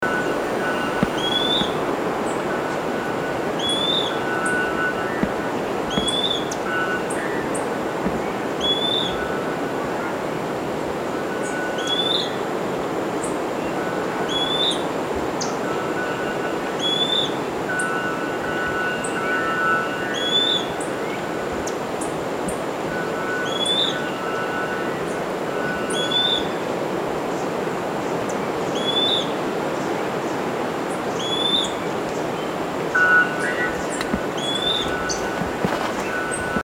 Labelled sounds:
Western Wood Pewee (Contopus sordidulus)
- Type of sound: call
- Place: Mucajaí, State of Roraima, Brazil
- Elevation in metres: 950
- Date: 2019-02-18 08:00